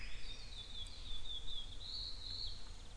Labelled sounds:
Rose Robin (Petroica rosea)
- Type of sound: song
- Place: Gympie National Park, Queensland, Australia
- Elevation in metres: 180
- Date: 2016-08-08 11:02
- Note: Rose Robin recorded at Gympie National Park. I assume these are living in the vegetated gully adjacent to the recording site